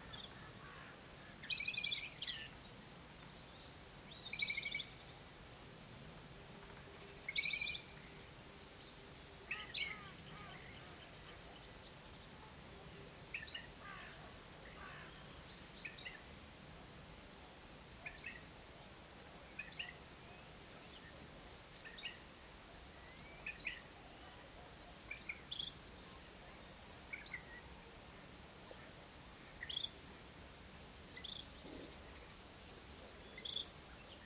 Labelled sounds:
Iberian Grey Shrike (Lanius meridionalis)
- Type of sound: song